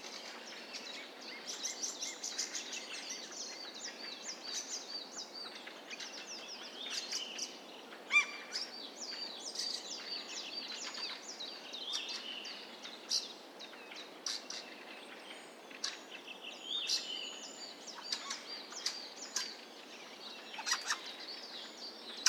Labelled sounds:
Fieldfare (Turdus pilaris)